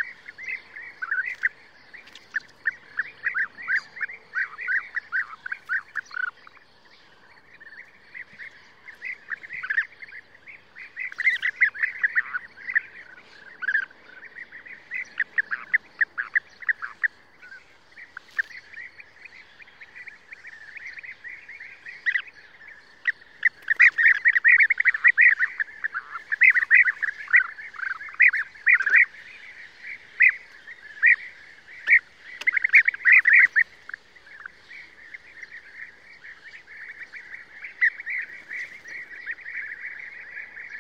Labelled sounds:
European Bee-eater (Merops apiaster)
- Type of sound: call